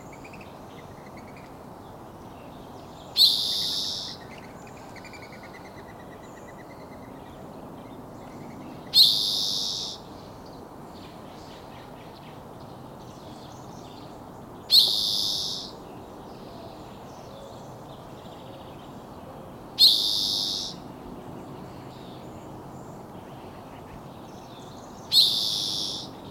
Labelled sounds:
Spotted Towhee (Pipilo maculatus)
- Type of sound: call